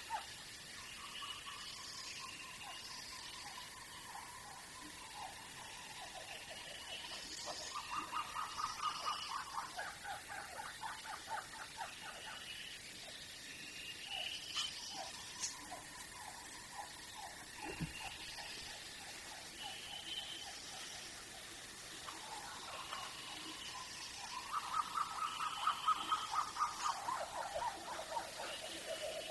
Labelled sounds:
Diard's Trogon (Harpactes diardii)